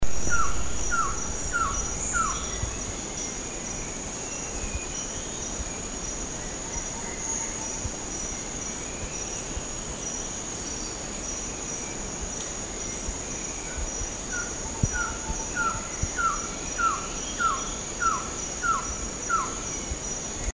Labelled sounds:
Red-naped Trogon (Harpactes kasumba)
- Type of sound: song
- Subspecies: impavidus
- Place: Rainforest Discovery Center, Forest Trail, Sepilok, Sandakan, Sabah, Malaysia
- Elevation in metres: 150
- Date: 2009-08-06
- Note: A nice pair seen well along the trail at the back of the reserve